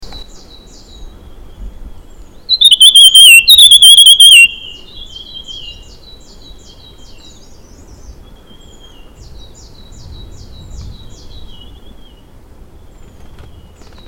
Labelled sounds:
Rufous Sibia (Heterophasia capistrata)
- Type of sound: song
- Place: Binayak, India
- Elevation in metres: 1850
- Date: 2016-04-03 04:00